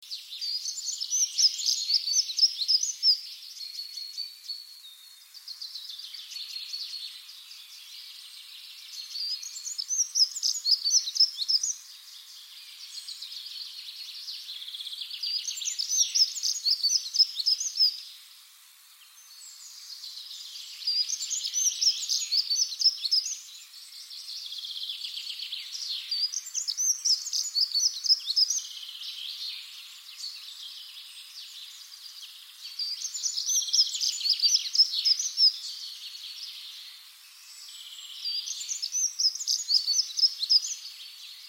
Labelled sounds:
Dunnock (Prunella modularis)
- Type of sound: song
- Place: Jerikonmäki, Kirkkonummi, Uusimaa, Finland
- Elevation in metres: 10
- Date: 2015-04-25 06:15